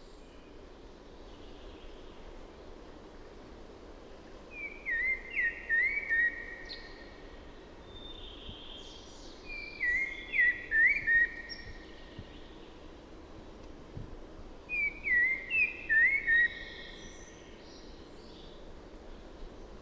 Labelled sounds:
Common Blackbird (Turdus merula)
- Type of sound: song